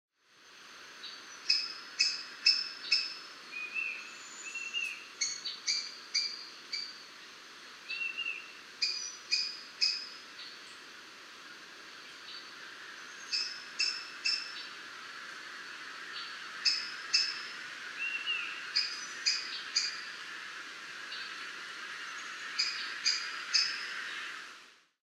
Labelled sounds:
Helmeted Pygmy Tyrant (Lophotriccus galeatus)